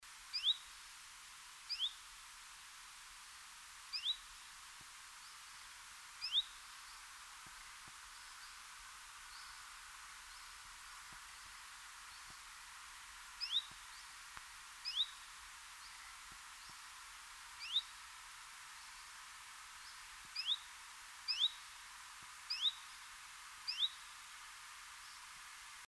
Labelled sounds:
Common Chiffchaff (Phylloscopus collybita)
- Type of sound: call
- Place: Meadow Nannhofen, Oberbayern, Bayern, Germany
- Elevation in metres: 550
- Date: 2017-08-21 18:30